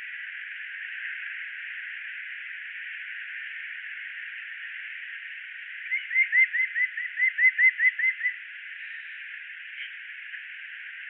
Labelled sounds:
Iberian Green Woodpecker (Picus sharpei)
- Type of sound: call